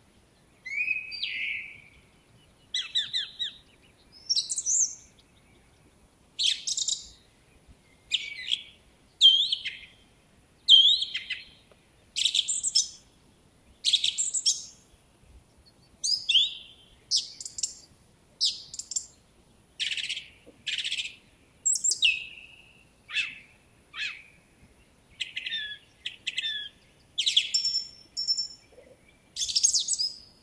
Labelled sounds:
Song Thrush (Turdus philomelos)
- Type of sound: song